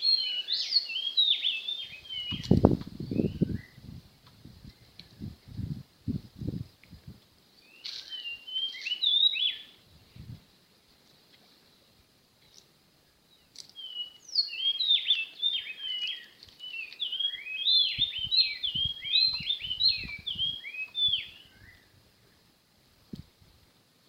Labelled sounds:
Spot-breasted Wren (Pheugopedius maculipectus)
- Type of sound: song